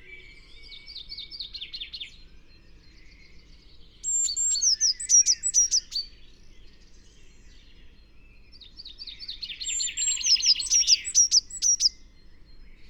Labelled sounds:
Eurasian Blue Tit (Cyanistes caeruleus)
- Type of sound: call